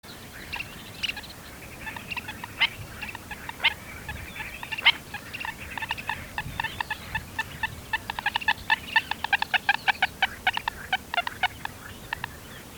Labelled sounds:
Black-winged Stilt (Himantopus himantopus)
- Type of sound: song
- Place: Karaulbazar District, Bukhara Province, Uzbekistan
- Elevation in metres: 220
- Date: 2014-05-08 05:00